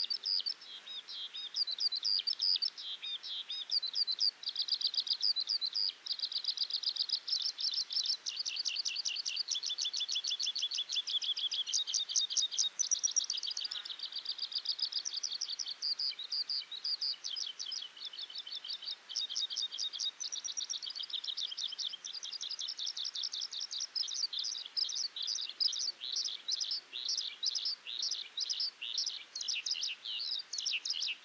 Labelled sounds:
Oriental Skylark (Alauda gulgula)
- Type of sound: song